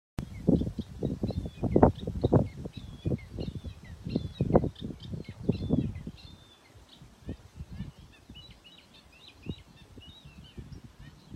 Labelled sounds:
Eurasian Reed Warbler (Acrocephalus scirpaceus)
- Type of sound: song
- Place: Strängnäs Municipality, Södermanlands län, Sweden
- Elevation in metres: 10
- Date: 2019-05-29 08:00